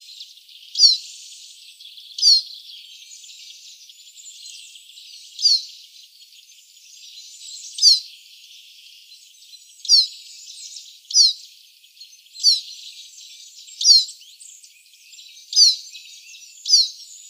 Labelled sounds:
Eurasian Siskin (Spinus spinus)
- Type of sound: call
- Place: Augsburg, Siebentischwald, Gießer-Überlauf, Germany
- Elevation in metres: 500
- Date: 2014-02-23
- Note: recorded at a little creek